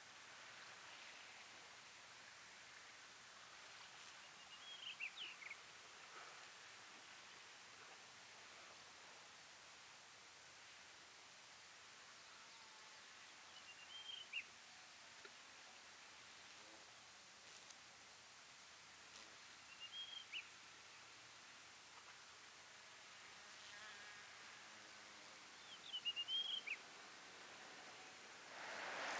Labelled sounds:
Blue Rock Thrush (Monticola solitarius)